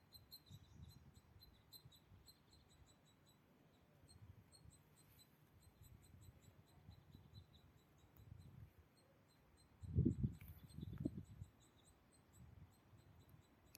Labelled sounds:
Red Crossbill (Loxia curvirostra)
- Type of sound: call